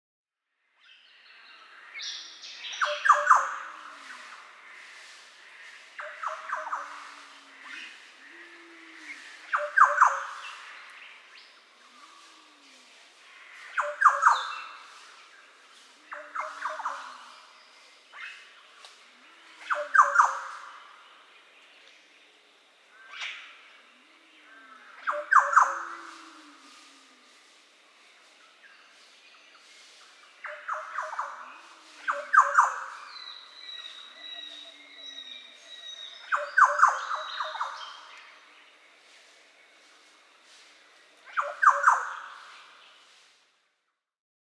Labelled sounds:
Green Oriole (Oriolus flavocinctus)
- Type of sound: song
- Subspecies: flavocinctus
- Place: Middle Point, Northern Territory, Australia
- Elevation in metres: 0
- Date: 2012-09-07 08:30